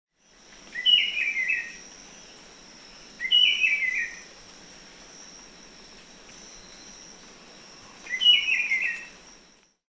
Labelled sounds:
White-breasted Wood Wren (Henicorhina leucosticta)
- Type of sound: song
- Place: Laguna Lachuá National Park, Alta Verapaz, Guatemala
- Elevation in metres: 200
- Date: 2008-09-21